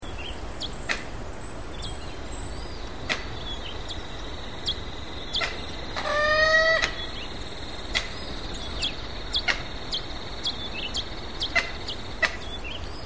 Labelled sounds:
Trilling Tapaculo (Scytalopus parvirostris)